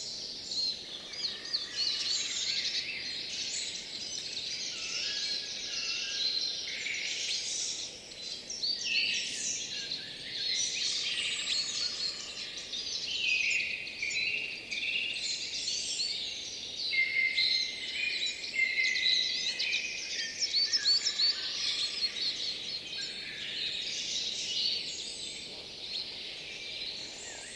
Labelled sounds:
Lesser Spotted Woodpecker (Dryobates minor)
- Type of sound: drumming